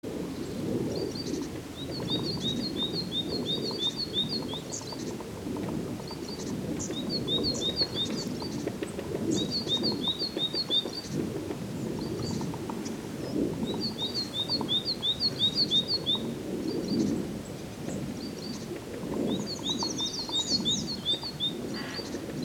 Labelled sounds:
Great Tit (Parus major)
- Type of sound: song
- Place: Zvenigovskiy rayon, Respublika Mariy El, Russian Federation
- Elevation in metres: 80
- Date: 2015-03-15 08:30